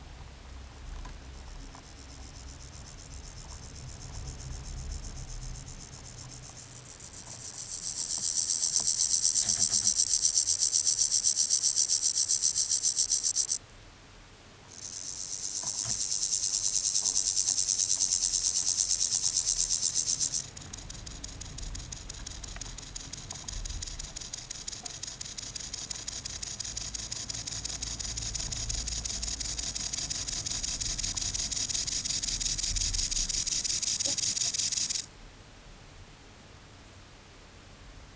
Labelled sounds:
Italian Dune Grasshopper (Omocestus uvarovi)
- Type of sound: calling song
- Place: Marina di Levante (LU), Viareggio, loc1, Italy
- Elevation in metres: 10
- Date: 2001-10-02